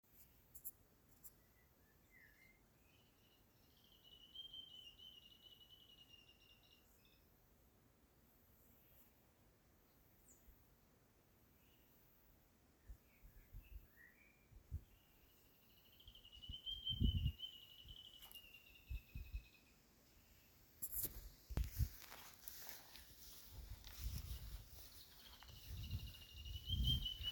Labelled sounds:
Eurasian Blackcap (Sylvia atricapilla)
- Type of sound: song
- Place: Szentbékkálla, Tapolca District, Veszprém, Hungary
- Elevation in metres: 200
- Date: 2023-06-25 11:00